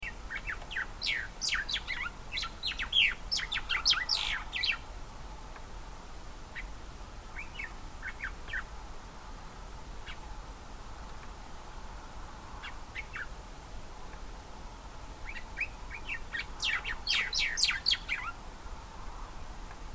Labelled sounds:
White-browed Sparrow-Weaver (Plocepasser mahali)
- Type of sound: call
- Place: Graaff-Reinet, Western District, Eastern Cape, South Africa
- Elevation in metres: 1200
- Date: 2016-09-06 11:00